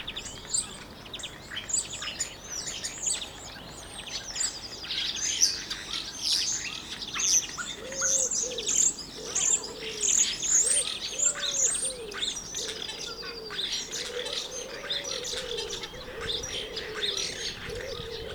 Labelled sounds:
Common Starling (Sturnus vulgaris)
- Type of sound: song
- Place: Gedser, Danmarksgade, Denmark
- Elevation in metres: 8
- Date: 2017-03-11 14:08